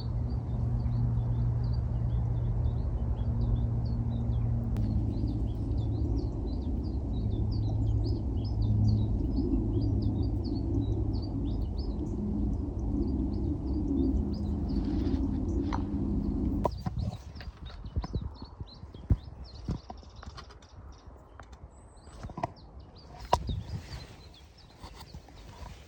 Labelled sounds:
Common Chiffchaff (Phylloscopus collybita)
- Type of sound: song